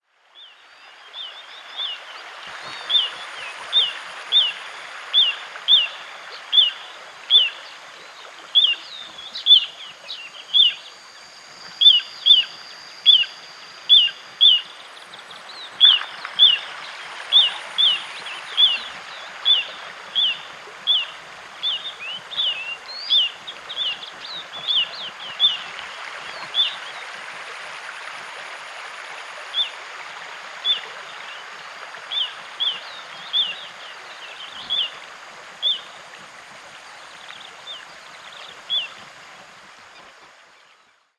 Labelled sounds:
Little Ringed Plover (Charadrius dubius)
- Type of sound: alarm call, flight call
- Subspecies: jerdoni
- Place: Lai Ngao (near Muang Yai), Wiang Kaen District, Chiang Rai, Thailand
- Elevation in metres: 340
- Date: 2023-05-24 18:39
- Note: Flying in circles overhead over a rocky stream